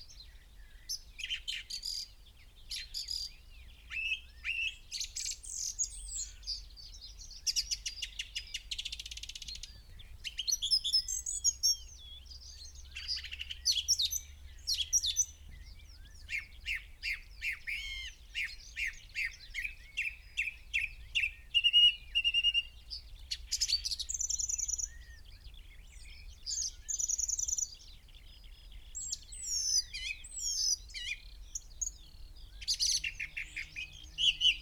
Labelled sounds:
Song Thrush (Turdus philomelos)
- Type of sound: song